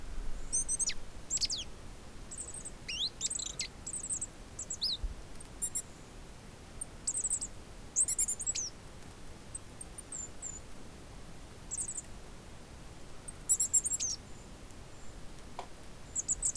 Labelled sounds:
Goldcrest (Regulus regulus)
- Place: Nagyvisnyó, Bélapátfalva, Heves County, Hungary
- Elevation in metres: 850
- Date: 2015-03-14 11:36